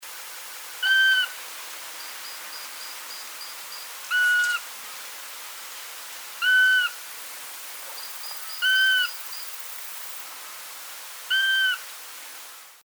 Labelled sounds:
Swainson's Flycatcher (Myiarchus swainsoni)
- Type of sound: call
- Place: Serra do Mar State Park. Curucutú, Brazil
- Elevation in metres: 800
- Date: 2002-03-17 14:40
- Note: Patch of montane forest in a cleared area. The species' characteristic whistle. This is Call A in our DVD-ROM 'Birds of Brazil'